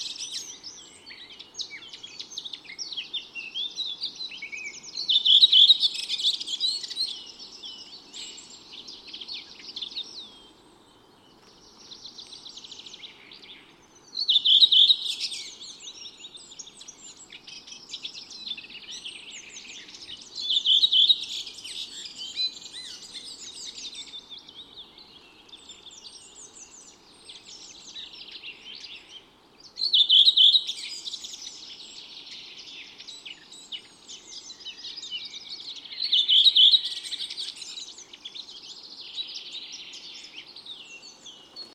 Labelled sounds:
Redwing (Turdus iliacus)
- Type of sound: song